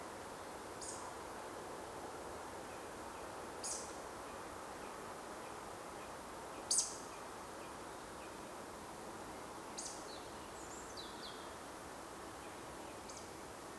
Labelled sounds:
Eurasian Woodcock (Scolopax rusticola)
- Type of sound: flight call, song
- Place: Backnang-Steinbach, Rems-Murr-Kreis, Stuttgart, Baden-Württemberg, Germany
- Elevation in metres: 260
- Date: 2024-03-15 05:39